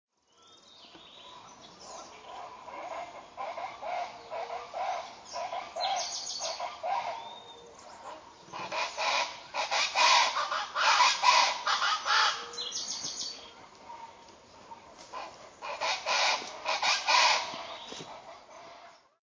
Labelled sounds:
Rufous-headed Chachalaca (Ortalis erythroptera)
- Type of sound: song
- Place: Reserva Ecológica Arenillas, El Oro, Ecuador
- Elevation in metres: 50
- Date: 2016-12-14 10:00